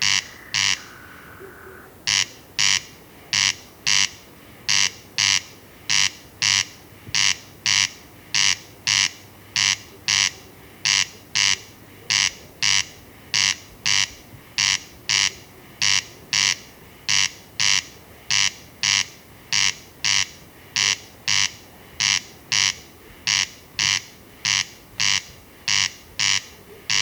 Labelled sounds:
Corn Crake (Crex crex)
- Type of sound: song